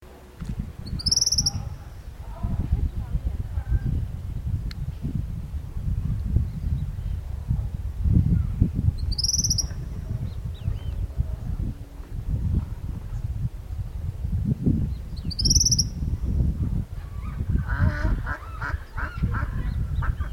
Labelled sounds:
Tropical Kingbird (Tyrannus melancholicus)
- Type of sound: song
- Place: Guatapé, Antioquia, Colombia
- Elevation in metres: 1900
- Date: 2014-01-07 16:19